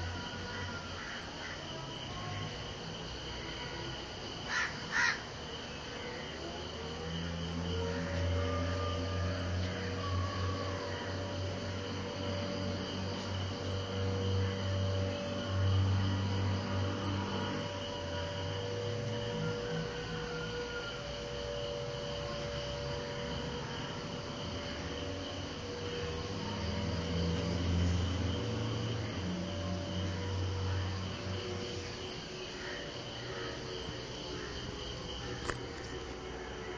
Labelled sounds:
House Crow (Corvus splendens)
- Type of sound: call